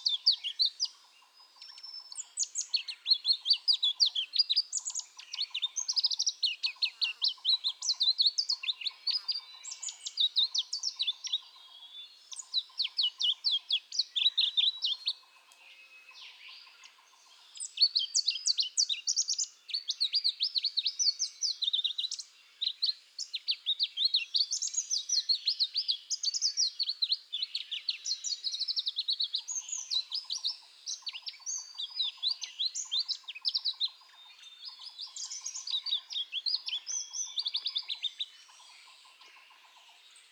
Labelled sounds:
Pallas's Leaf Warbler (Phylloscopus proregulus)
- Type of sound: subsong